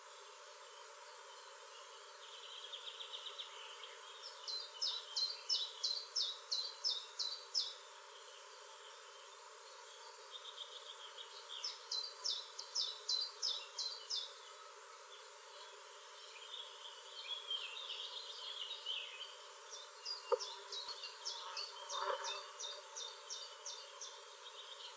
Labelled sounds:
Common Chiffchaff (Phylloscopus collybita)
- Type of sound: song
- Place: Bobingen / Schwettinger -in Bayern, Germany
- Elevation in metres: 516
- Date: 2020-05-27